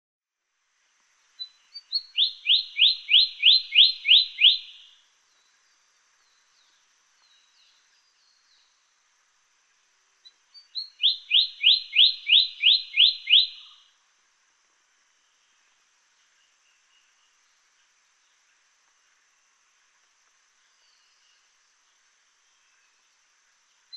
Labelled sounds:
Lesser Cuckooshrike (Lalage fimbriata)